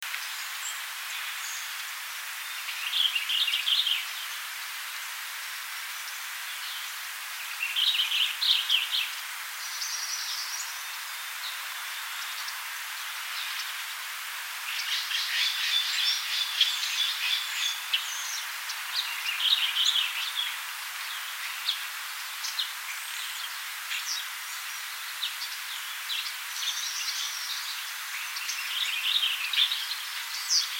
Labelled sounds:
Purple Finch (Haemorhous purpureus)
- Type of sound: song
- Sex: female
- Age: adult
- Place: 2310 North Wygant Street, North Portland, Multnomah County, Oregon, United States
- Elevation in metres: 60
- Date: 2019-04-27 07:33